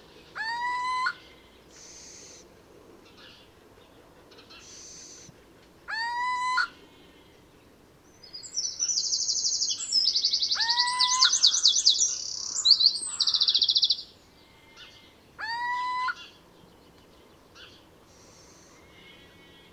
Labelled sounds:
Little Owl (Athene noctua)